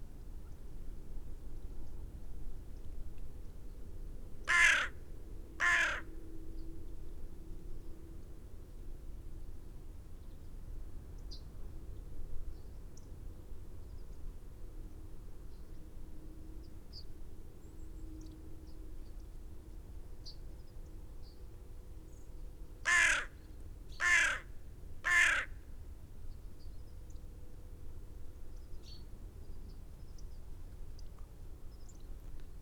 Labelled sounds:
Carrion Crow (Corvus corone)